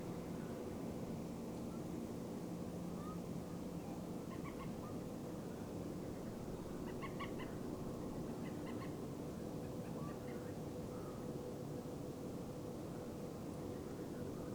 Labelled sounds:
Common Moorhen (Gallinula chloropus)
- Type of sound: nocturnal flight call
- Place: Moeskroen, Henegouwen, Waals Gewest, Belgium
- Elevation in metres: 30
- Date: 2020-04-10 00:24